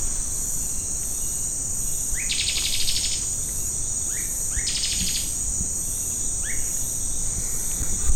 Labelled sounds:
Bluish-slate Antshrike (Thamnomanes schistogynus)
- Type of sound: song
- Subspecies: schistogynus
- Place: Inkaterra Guides Field Station, Tambopata, Madre de Dios, Peru
- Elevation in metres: 200
- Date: 2019-09-05 17:00